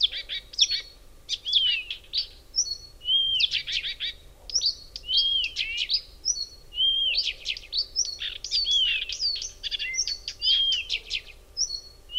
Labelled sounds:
Blyth's Reed Warbler (Acrocephalus dumetorum)